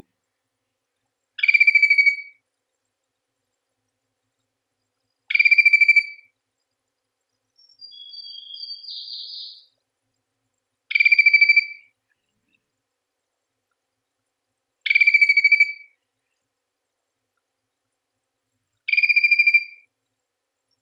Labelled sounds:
Zimmer's Tody-Tyrant (Hemitriccus minimus)
- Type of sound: song
- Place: Near Faz Araçatuba, Lambari D'Oeste, Mato Grosso, Brazil
- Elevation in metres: 220
- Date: 2013-06-20 06:30